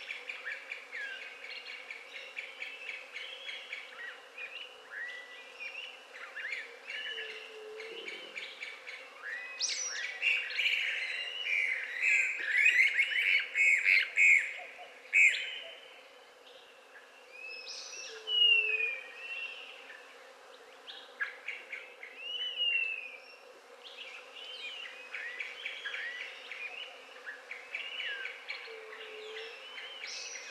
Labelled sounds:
Rufous-backed Thrush (Turdus rufopalliatus)